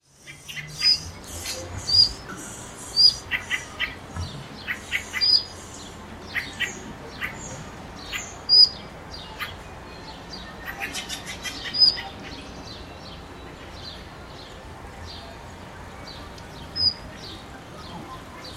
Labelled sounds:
Collared Flycatcher (Ficedula albicollis)
- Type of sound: alarm call
- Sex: male
- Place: Wrocław, Park Szczytnicki, Wrocław County, Lower Silesian Voivodeship, Poland
- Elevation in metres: 120
- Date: 2013-05-19 16:30
- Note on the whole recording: Alarm call after common starling's attack on the hollow